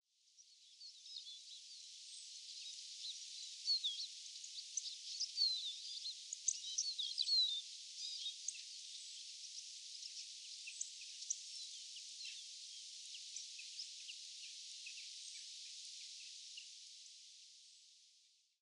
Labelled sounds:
Little Bunting (Emberiza pusilla)
- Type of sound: flight call
- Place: Westenschouwen, Schouwen-Duiveland, Zeeland, Netherlands
- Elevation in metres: 10
- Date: 2023-09-30 10:47